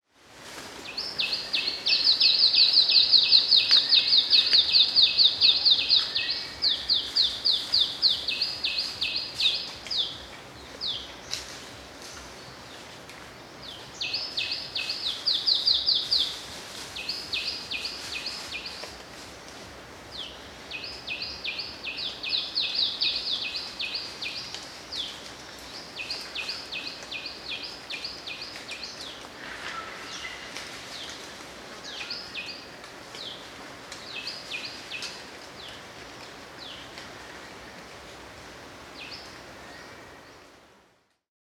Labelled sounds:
Common Tailorbird (Orthotomus sutorius)
- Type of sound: song
- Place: Bardiya National Park, Bardiya, Lumbini Province, Nepal
- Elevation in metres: 170
- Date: 2023-02-26 09:00